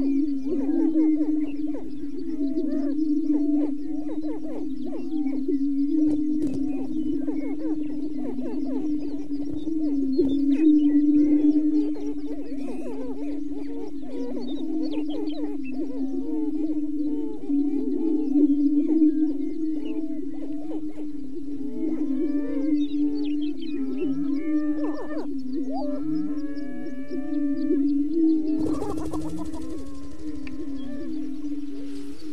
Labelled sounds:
Greater Prairie Chicken (Tympanuchus cupido)